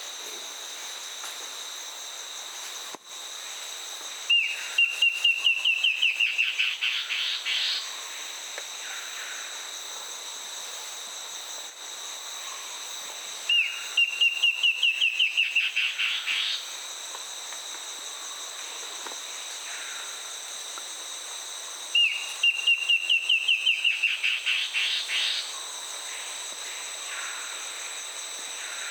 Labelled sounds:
Manicore Warbling Antbird (Hypocnemis rondoni)
- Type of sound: song